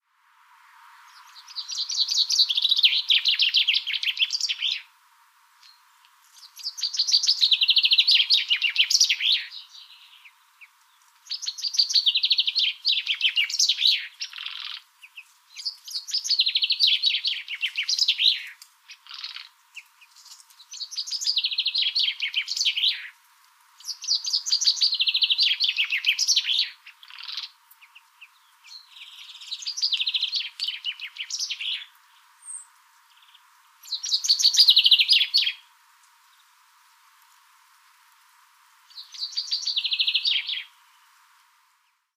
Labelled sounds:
Common Chaffinch (Fringilla coelebs)
- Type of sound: song
- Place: Heide-Ruesdorf, Dithmarschen, Schleswig-Holstein, Germany
- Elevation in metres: 7
- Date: 2013-03-23 06:47
- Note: In my garden. Sound was trapped. Partly abnormal song with appended "churr" call. See forum topic 5273. Possibly same bird as XC127091 next morning